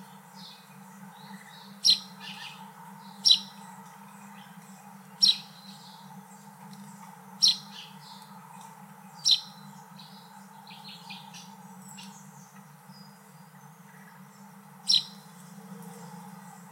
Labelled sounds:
House Sparrow (Passer domesticus)
- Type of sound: call